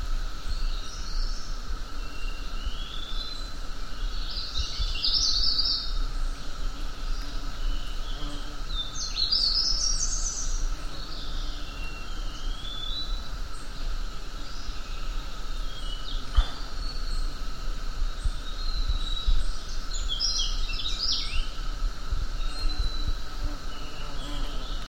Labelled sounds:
Lompobattang Leaf Warbler (Phylloscopus sarasinorum)